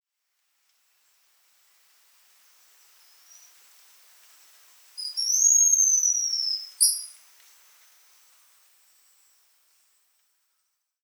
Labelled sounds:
Red-capped Manakin (Ceratopipra mentalis)
- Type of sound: song
- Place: Pipeline road, Gamboa, Panama
- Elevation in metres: 50
- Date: 2023-12-18 10:21